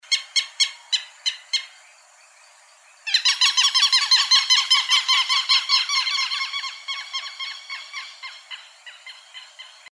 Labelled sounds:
Southern Lapwing (Vanellus chilensis)
- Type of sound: alarm call, call
- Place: Finca San Jorge, Morelia/Caquetá, Colombia
- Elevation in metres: 240
- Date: 2020-10-04 08:30